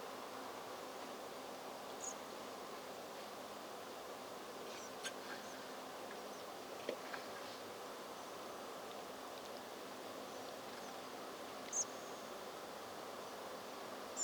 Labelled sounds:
European Pied Flycatcher (Ficedula hypoleuca)
- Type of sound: nocturnal flight call